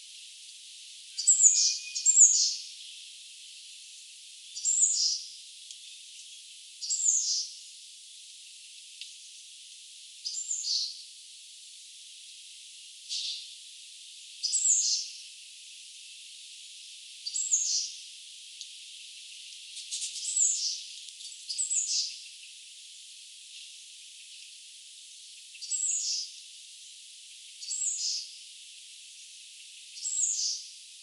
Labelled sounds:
Eurasian Blue Tit (Cyanistes caeruleus)
- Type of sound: song